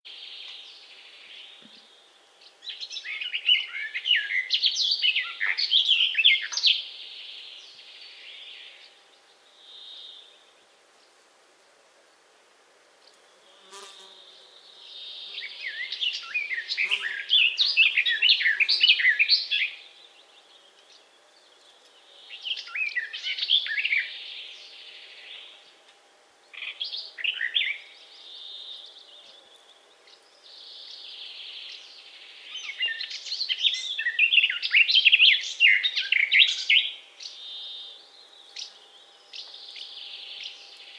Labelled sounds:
Garden Warbler (Sylvia borin)
- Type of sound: song
- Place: Lierne, Trøndelag, Norway
- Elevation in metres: 360
- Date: 2020-06-19 14:30